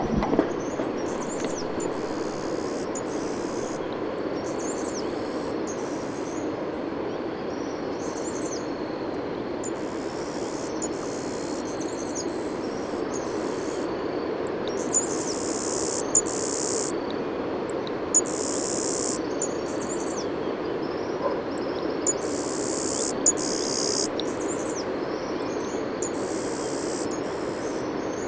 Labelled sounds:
Yellow-browed Sparrow (Ammodramus aurifrons)
- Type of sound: song
- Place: Camino Shueller, Yulitunqui, Pozuzo, Pasco, Peru
- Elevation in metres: 1000
- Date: 2010-08-24 5:50